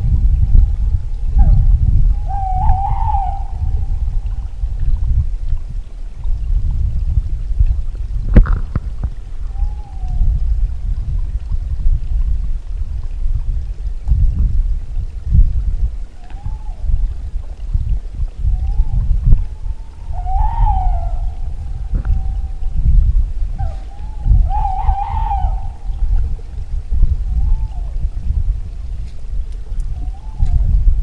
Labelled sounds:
Tawny Owl (Strix aluco)